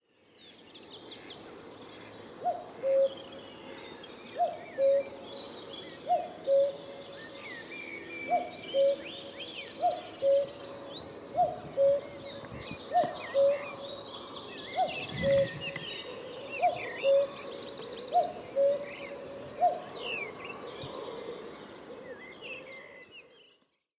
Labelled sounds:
Common Cuckoo (Cuculus canorus)
- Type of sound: song
- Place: Ballygarron Upper, Waterford, County Waterford, Ireland
- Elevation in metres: 20
- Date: 2022-04-26 21:00